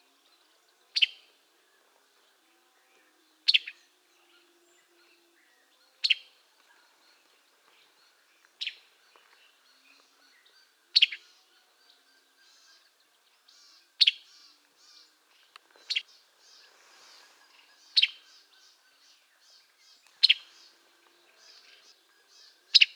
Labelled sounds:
Summer Tanager (Piranga rubra)
- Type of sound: call
- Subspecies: cooperi
- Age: adult
- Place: Leslie Canyon National Wildlife Refuge, Cochise County, Arizona, United States
- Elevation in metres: 1400
- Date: 2022-10-01 06:41
- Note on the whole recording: not seen; from high in an ash tree